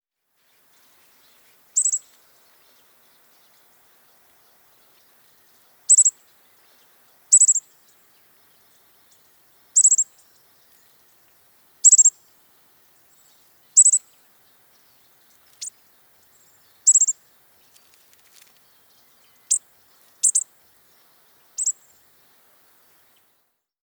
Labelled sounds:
American Bushtit (Psaltriparus minimus)
- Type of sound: call
- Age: adult
- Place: Bird and Butterfly Garden, Tijuana River Valley Regional Park, San Diego Co, California, United States
- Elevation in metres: 10
- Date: 2022-10-23 07:45
- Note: one of a two in tree calling